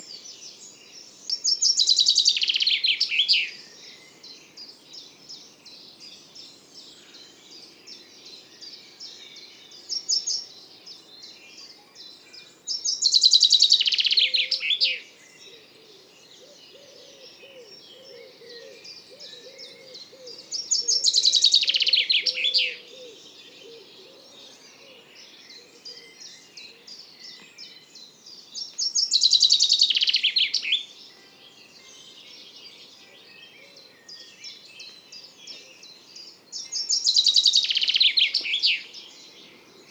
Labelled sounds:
Common Chaffinch (Fringilla coelebs)
- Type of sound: song
- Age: adult
- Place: Arrondissement de Vannes (near Peillac), Morbihan, Brittany, La Garlaie du Plessis, France
- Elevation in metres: 10
- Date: 2024-03-30 07:46